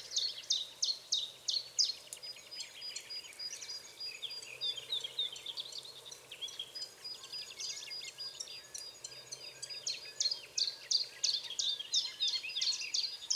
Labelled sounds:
Common Chiffchaff (Phylloscopus collybita)
- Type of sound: song